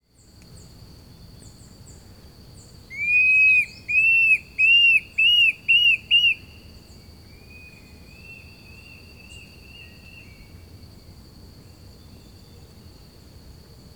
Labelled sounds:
Tufted Antshrike (Mackenziaena severa)
- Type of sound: song
- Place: Floresta Estadual Edmundo Navarro de Andrade (FEENA), Rio Claro, São Paulo, Brazil
- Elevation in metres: 650
- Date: 2019-10-17 07:20